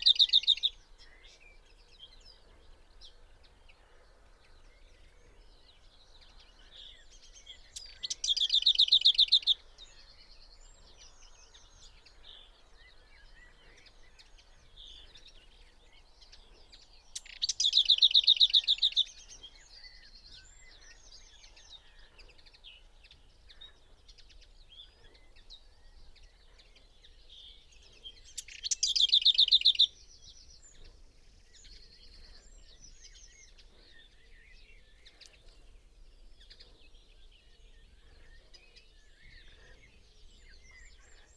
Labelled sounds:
Lesser Whitethroat (Curruca curruca)
- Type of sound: song